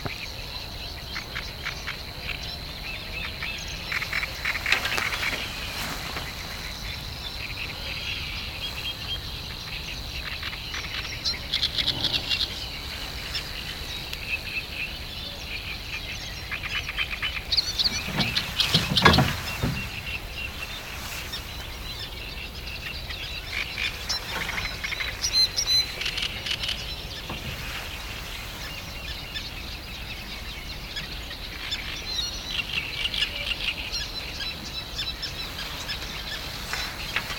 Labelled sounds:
Great Reed Warbler (Acrocephalus arundinaceus)
- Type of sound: song